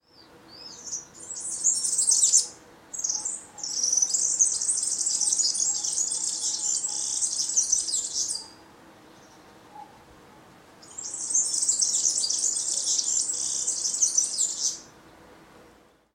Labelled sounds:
European Serin (Serinus serinus)
- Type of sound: song
- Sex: male
- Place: Fontvieille, Bouches-du-Rhône, Provence-Alpes-Côte d'Azur, France
- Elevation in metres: 20
- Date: 2020-05-16 07:30